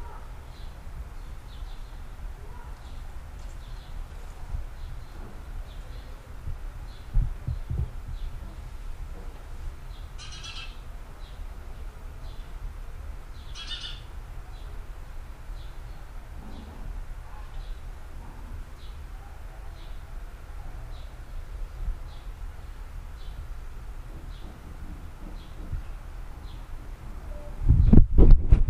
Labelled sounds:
House Sparrow (Passer domesticus)
- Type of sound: call